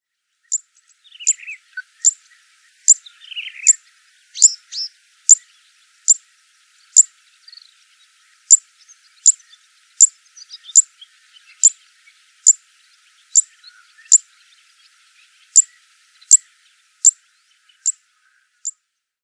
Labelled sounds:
Zitting Cisticola (Cisticola juncidis)
- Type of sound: flight call
- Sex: male
- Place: JB Marks Local Municipality (near Scandinavia Drift), Southern DC, North West, South Africa
- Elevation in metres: 1300
- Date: 2021-03-05 09:30
- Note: This is normaly display flight call of this bird, but this one was perched on fence along gravel road